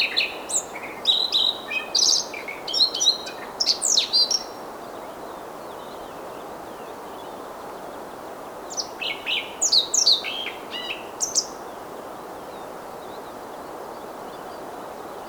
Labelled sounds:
Siberian Rubythroat (Calliope calliope)